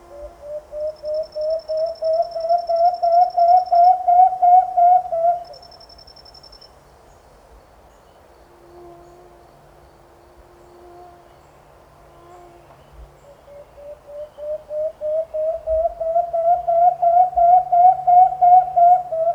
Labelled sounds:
Plain-backed Antpitta (Grallaria haplonota)
- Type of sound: song